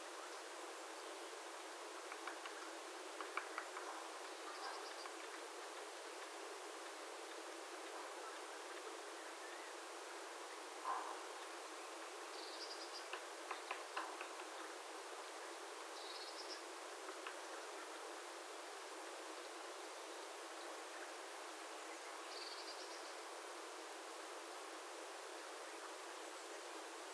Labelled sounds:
Eurasian Jay (Garrulus glandarius)